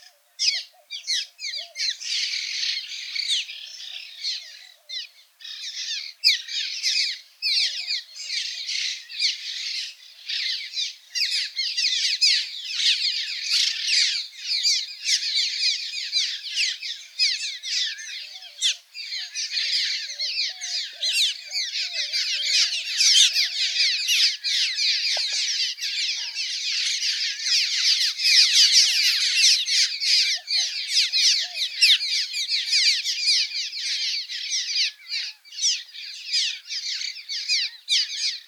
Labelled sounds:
American Cliff Swallow (Petrochelidon pyrrhonota)
- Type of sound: alarm call, call, flight call
- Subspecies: melanogaster
- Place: Topolobampo, Ahome, Sinaloa, Mexico
- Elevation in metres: 40
- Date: 2020-04-21 07:30